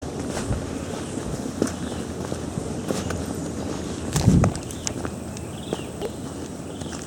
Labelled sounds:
Varied Triller (Lalage leucomela)
- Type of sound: call
- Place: Trinity Beach, Queensland, Australia
- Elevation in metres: 130
- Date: 2014-03-08 09:00